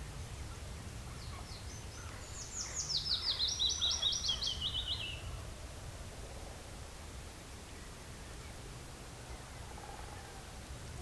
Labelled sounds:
Willow Warbler (Phylloscopus trochilus)
- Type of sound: song